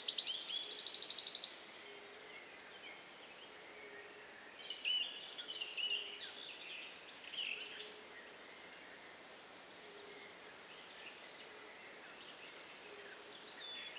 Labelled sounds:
Wood Warbler (Phylloscopus sibilatrix)
- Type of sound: song